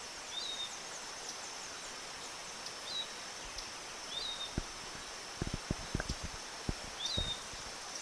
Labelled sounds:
Piratic Flycatcher (Legatus leucophaius)
- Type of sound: Call
- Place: TCU Research Station, Costa Rica
- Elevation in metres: 700
- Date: 2011-05-24 06:00